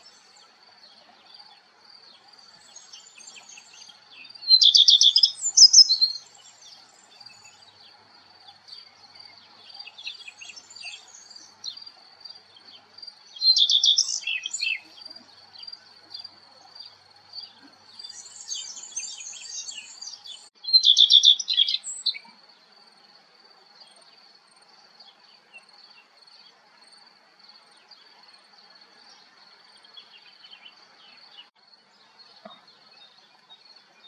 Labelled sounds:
Common Redstart (Phoenicurus phoenicurus)